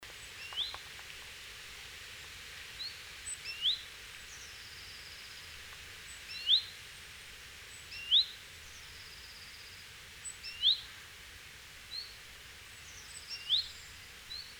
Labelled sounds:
Great Tit (Parus major)
- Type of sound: mimicry, song
- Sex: male
- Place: Łomianki (near Łomianki Dolne), Warsaw West County, Masovian Voivodeship, Poland
- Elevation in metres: 70
- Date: 2013-04-11 14:30
- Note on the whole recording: Mimicry of Chiffchaff (Phylloscopus collybita) or Willow Warbler (Phylloscopus trochilus) - can be heard in the background - first days after starting of migration by those species